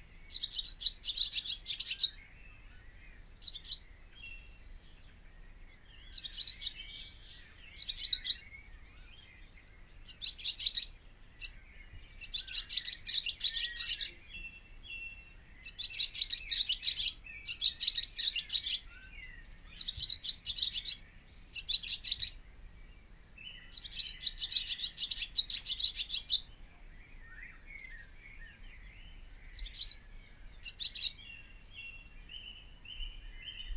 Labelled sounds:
Barn Swallow (Hirundo rustica)
- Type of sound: song